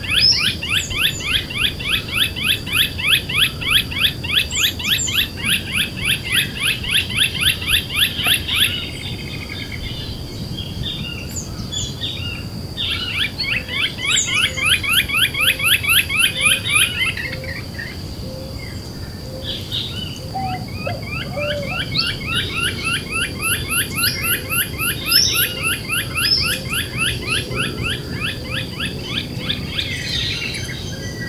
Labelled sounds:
Planalto Woodcreeper (Dendrocolaptes platyrostris)
- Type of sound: song